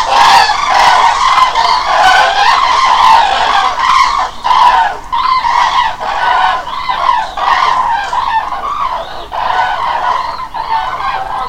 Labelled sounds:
Common Crane (Grus grus)